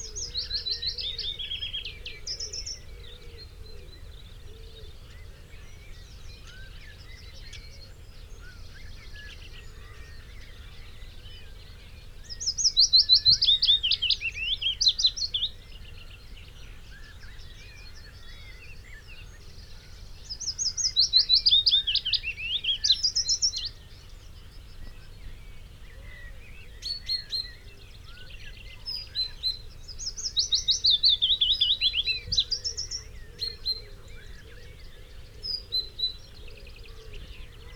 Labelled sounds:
Willow Warbler (Phylloscopus trochilus)
- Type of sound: song